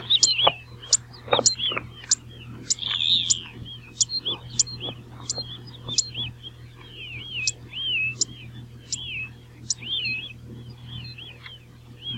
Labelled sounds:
Socotra Cisticola (Cisticola haesitatus)
- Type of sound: song
- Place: Di-Zatmoh, Socotra, Yemen
- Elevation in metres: 0
- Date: 2000-03-05 07:00
- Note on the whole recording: Recording processed in Audacity (normalised, high-pass filtered, noise removed)